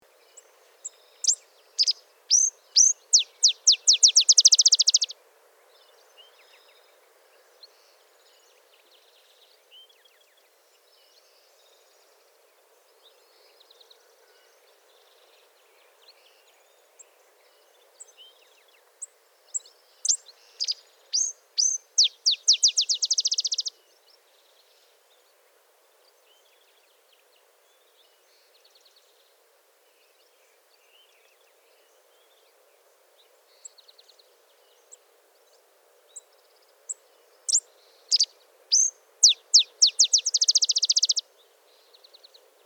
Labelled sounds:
Botteri's Sparrow (Peucaea botterii)
- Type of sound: song
- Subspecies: arizonae
- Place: Ruby Road, Pima Co., Arizona, United States
- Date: 2009-05-22 09:30
- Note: versions of the song without the long series of introductory notes